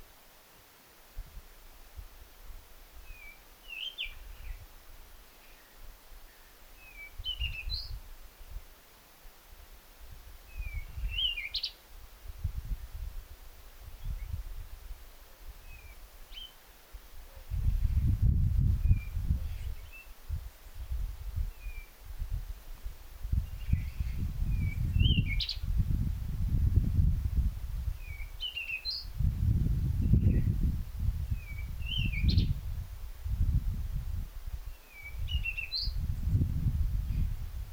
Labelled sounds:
Cape Robin-Chat (Cossypha caffra)